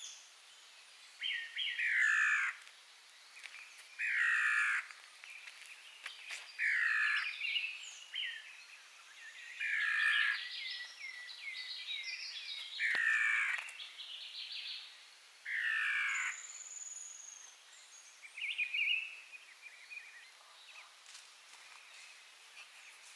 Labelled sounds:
Giant Antshrike (Batara cinerea)
- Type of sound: call